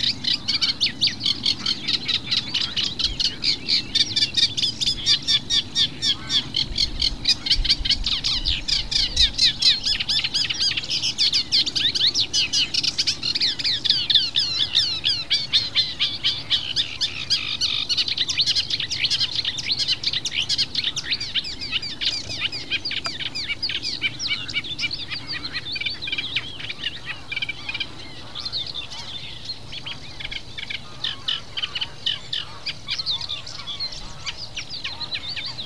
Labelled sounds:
Eurasian Reed Warbler (Acrocephalus scirpaceus)
- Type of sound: song